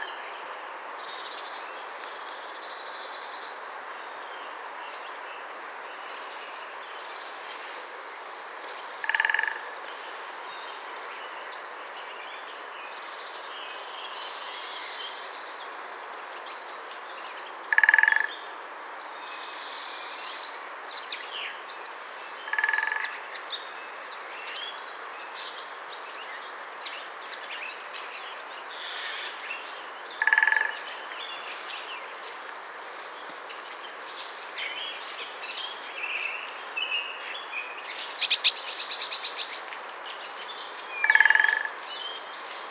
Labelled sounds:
Great Spotted Woodpecker (Dendrocopos major)
- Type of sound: drumming